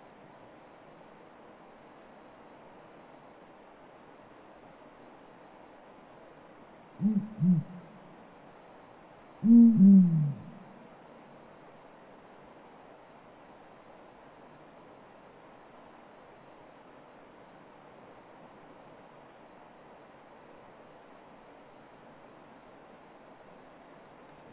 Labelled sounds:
Blakiston's Fish Owl (Bubo blakistoni)
- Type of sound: duet